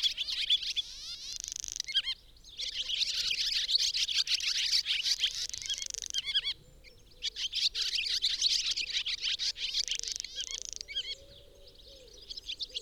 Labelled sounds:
Barn Swallow (Hirundo rustica)